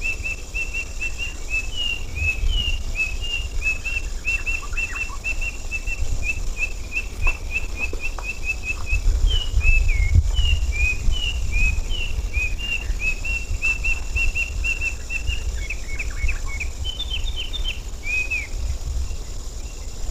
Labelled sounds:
Bearded Scrub Robin (Cercotrichas quadrivirgata)
- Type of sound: song